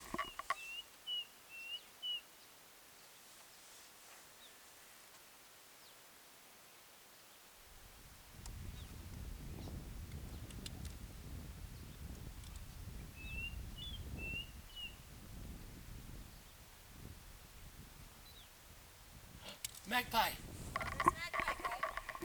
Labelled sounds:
Klaas's Cuckoo (Chrysococcyx klaas)
- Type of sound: song
- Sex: male
- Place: Al Reeth, Al Reeth, Jazan, Saudi Arabia
- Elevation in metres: 1900
- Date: 2021-05-13 07:30
- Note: As I was recording the cuckoo, an Asir Magpie suddenly flew up into the same tree, scaring it away. Thanks to Tony Archer for correcting my original ID of Dideric Cuckoo. This is the first time I've encountered Klaas's in Saudi